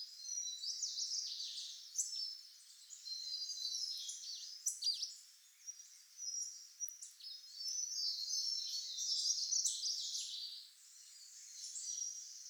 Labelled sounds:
Blyth's Leaf Warbler (Phylloscopus reguloides)
- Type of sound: subsong